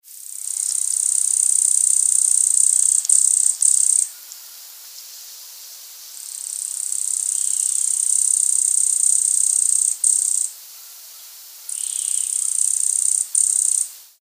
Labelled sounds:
Gilded Sapphire (Hylocharis chrysura)
- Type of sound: song
- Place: Santa Catalina, Lomas de Zamora, Buenos Aires, Argentina
- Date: 2004-09-11